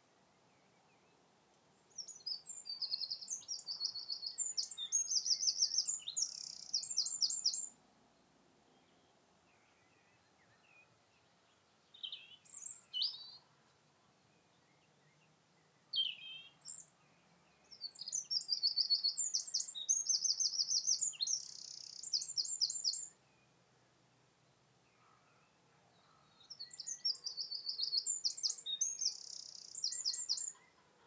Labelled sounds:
Eurasian Wren (Troglodytes troglodytes)
- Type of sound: song